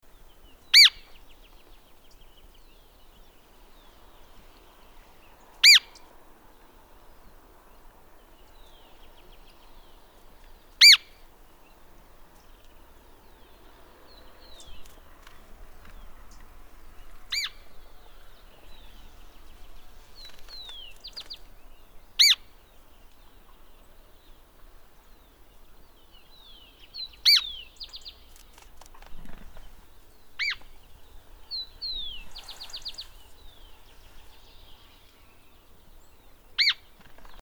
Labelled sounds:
White-browed Chat-Tyrant (Ochthoeca leucophrys)
- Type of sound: call
- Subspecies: leucometopa
- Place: Nazca-Cuzco Highway, 11km east of Puquio, Ayacucho, Peru
- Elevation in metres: 3450
- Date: 2011-03-29 13:45